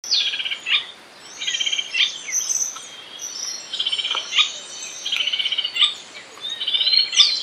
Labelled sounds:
Rufous-capped Spinetail (Synallaxis ruficapilla)
- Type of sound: song
- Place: Vila residencial usina GPS Copel, Antonina, Paraná, Brazil
- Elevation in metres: 130
- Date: 2017-11-06 06:18